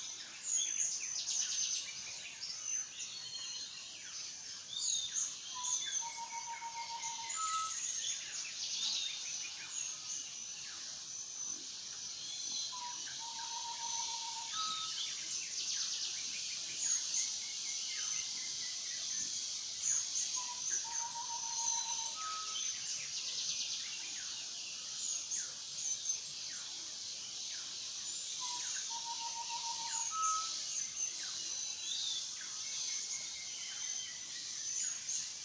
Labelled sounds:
Rufous-and-white Wren (Thryophilus rufalbus)
- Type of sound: song